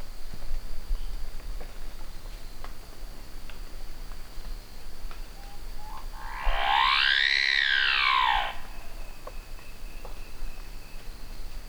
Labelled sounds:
Wattled Guan (Aburria aburri)
- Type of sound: song
- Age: adult
- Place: Distrito Metropolitano de Quito, Pichincha, Parroquia Nanegalito, Nueva Granada, Hacienda Los Yumbos, Ecuador
- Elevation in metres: 1600
- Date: 2023-09-23 05:28
- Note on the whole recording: 2 individuos perchados sobre ramas muertas de un árbol alto